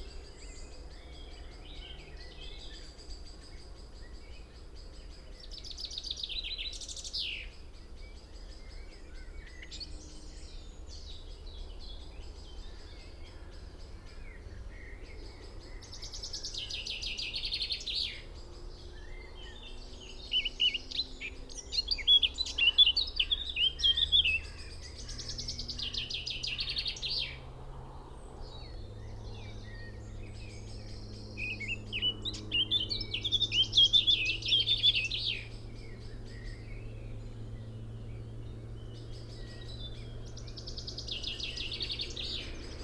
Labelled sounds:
Eurasian Blackcap (Sylvia atricapilla)
- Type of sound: song